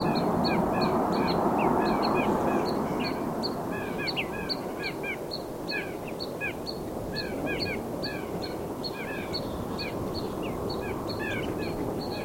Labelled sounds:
White-breasted Nuthatch (Sitta carolinensis)
- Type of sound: call
- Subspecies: aculeata
- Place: Cloud Burst Summit, San Gabriel Mountains, Los Angeles County, California, United States
- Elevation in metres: 2100
- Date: 2016-10-22 12:51
- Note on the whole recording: Heard in response to playback of a northern pygmy owl recording. Habitat: open forest on a north-facing slope with sugar pine, white fir, Jeffey pine, and canyon live oak. Equipment: Sony PCM-M10, Sennheiser ME62, and a Telinga 22 inch parabolic dish. Edits to the file: none. The voice of the recordist is also audible